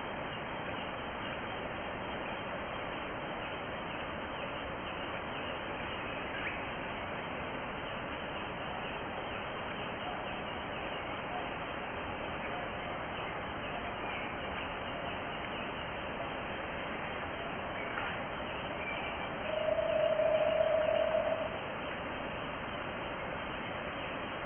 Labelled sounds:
Yellow-spotted Barbet (Buccanodon duchaillui)
- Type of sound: call